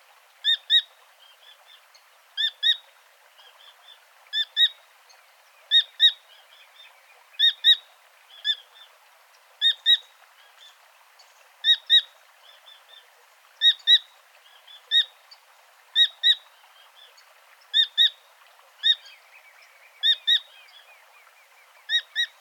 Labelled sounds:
Mouse-colored Tapaculo (Scytalopus speluncae)
- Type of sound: call